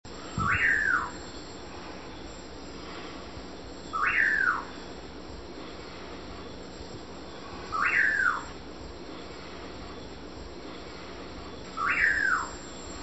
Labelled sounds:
Pauraque (Nyctidromus albicollis)
- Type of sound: song
- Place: Chan Chich Lodge, Belize
- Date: 2005-03-27